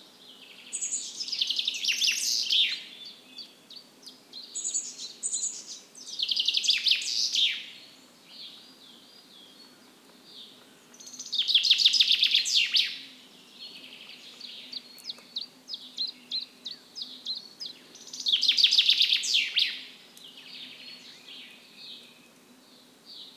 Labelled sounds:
Common Chaffinch (Fringilla coelebs)
- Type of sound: song